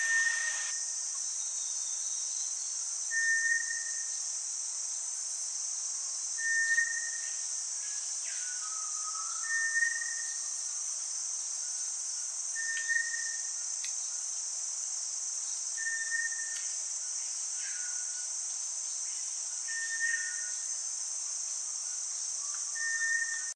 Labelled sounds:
Bartlett's Tinamou (Crypturellus bartletti)
- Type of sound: song
- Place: Centro de Investigación y Conservación de Río Los Amigos (CICRA), Peru
- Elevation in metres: 260
- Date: 2018-06-11 15:30